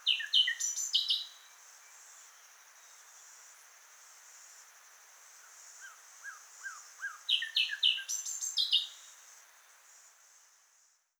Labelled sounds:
Common Nightingale (Luscinia megarhynchos)
- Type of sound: song